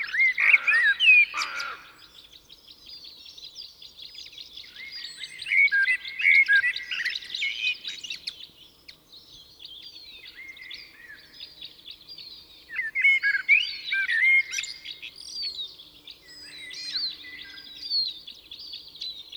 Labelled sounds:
Common Blackbird (Turdus merula)
- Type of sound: song